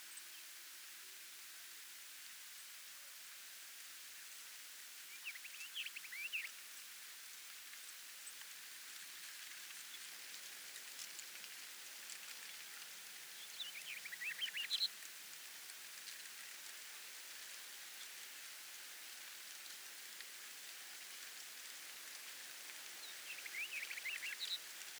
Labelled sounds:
White-crowned Wheatear (Oenanthe leucopyga)
- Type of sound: song